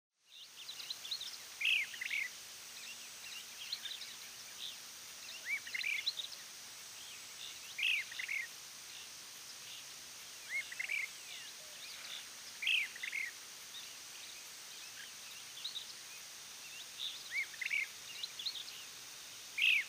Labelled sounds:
Brown-crested Flycatcher (Myiarchus tyrannulus)
- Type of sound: dawn song
- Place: Bentsen-Rio Grande SP, Texas, United States
- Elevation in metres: 40
- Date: 2015-05-13 06:28